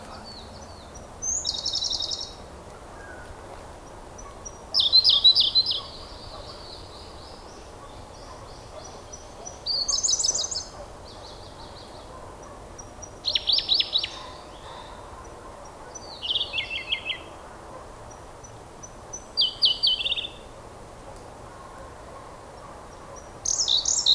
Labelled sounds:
Siberian Blue Robin (Larvivora cyane)
- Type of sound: song
- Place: Wolpyeong-dong area, West Daejeon, South Korea
- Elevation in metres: 50
- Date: 2014-05-05 07:00